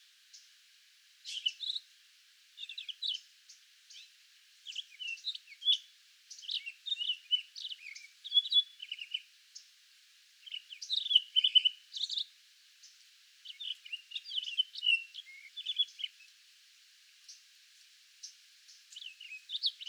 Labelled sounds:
Townsend's Solitaire (Myadestes townsendi)
- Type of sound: song